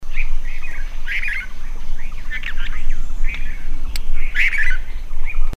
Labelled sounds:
Red-vented Bulbul (Pycnonotus cafer)
- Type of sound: flight call
- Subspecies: bengalensis
- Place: Nameri National Park, Assam, India
- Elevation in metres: 100
- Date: 2011-04-24 07:00